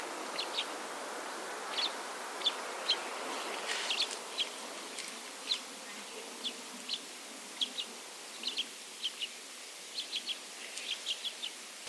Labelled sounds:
Tawny Pipit (Anthus campestris)
- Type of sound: call, flight call
- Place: Maashorst - Brobbelbies, Netherlands
- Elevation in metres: 20
- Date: 2017-08-25 09:23
- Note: Calls of 2 Tawny Pipits visiting the fields around the migration station Brobbelbies North in the Netherlands. A first Tawny Pipit was flying over the migration station and landed in the field behind the station joining a second individual. This recording holds the calls the pipits exchanged after some time on the field